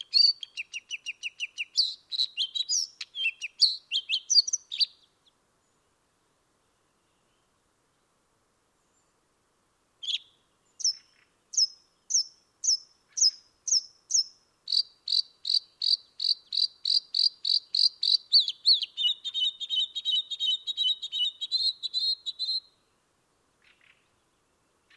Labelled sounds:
Bluethroat (Luscinia svecica)
- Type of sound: song